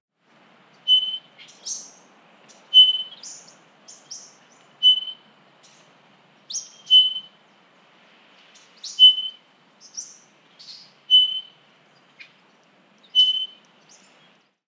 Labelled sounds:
Spotted Pardalote (Pardalotus punctatus)
- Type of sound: call
- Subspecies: xanthopyge
- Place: Cheynes Beach Caravan Park, Western Australia, Australia
- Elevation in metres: 30
- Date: 2017-07-26 07:30